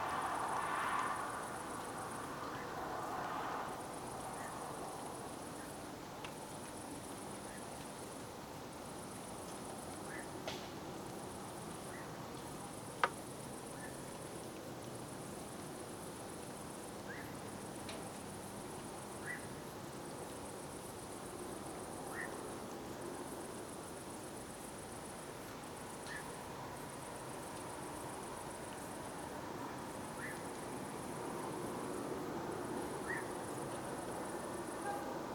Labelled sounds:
Black-crowned Night Heron (Nycticorax nycticorax)
- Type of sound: nocturnal flight call
- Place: Les Molières, Essonne, Île-de-France, France
- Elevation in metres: 170
- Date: 2021-07-25 00:30